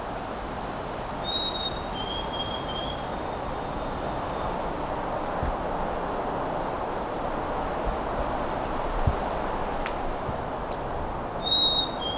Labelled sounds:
White-throated Sparrow (Zonotrichia albicollis)
- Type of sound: song